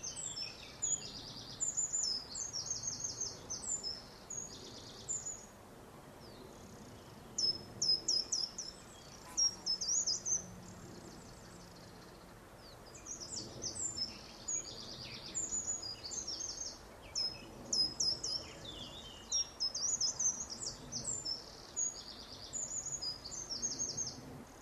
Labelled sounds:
Short-toed Treecreeper (Certhia brachydactyla)